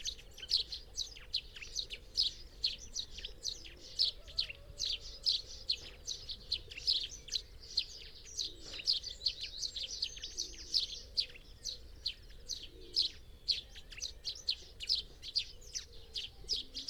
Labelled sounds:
Eurasian Tree Sparrow (Passer montanus)
- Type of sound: call